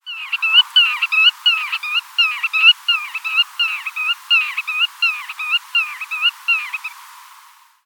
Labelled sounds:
Black-tailed Godwit (Limosa limosa)
- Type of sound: song
- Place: Fuhlensee, Dithmarschen, Schleswig-Holstein, Germany
- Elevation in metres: 0
- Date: 2011-04-10